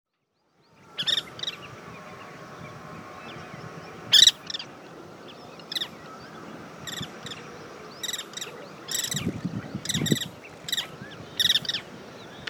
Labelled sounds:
Collared Pratincole (Glareola pratincola)
- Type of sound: flight call
- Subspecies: pratincola
- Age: adult
- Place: Vadhwana Lake, Vadodara, Gujarat, India
- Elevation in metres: 60
- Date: 2021-05-16 07:23